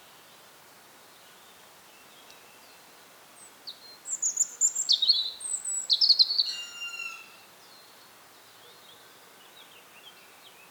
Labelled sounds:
European Robin (Erithacus rubecula)
- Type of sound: song